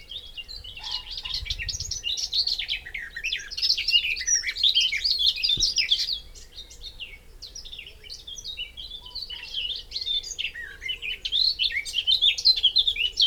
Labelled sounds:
Garden Warbler (Sylvia borin)
- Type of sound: song